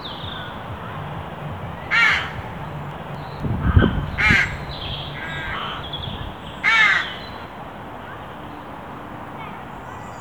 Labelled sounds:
Rook (Corvus frugilegus)